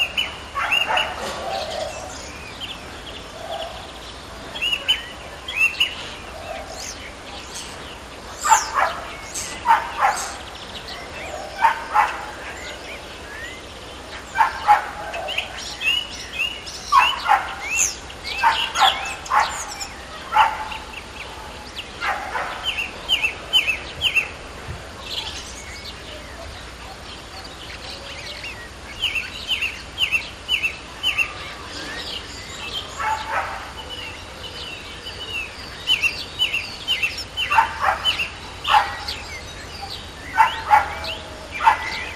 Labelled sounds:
Song Thrush (Turdus philomelos)
- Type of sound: song